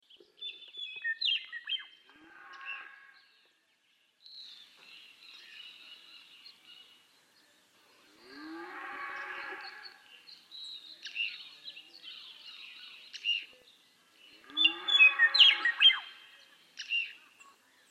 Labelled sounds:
Western Meadowlark (Sturnella neglecta)
- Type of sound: song
- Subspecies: neglecta
- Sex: male
- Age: adult
- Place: Presa Peñitas, near Madera, Chihuahua, Mexico
- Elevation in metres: 2100
- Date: 2021-08-10 19:31